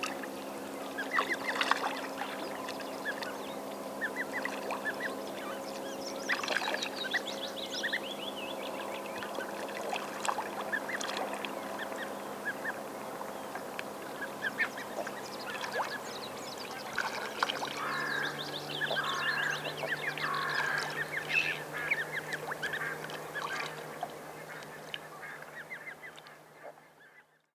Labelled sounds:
Common Eider (Somateria mollissima)
- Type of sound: call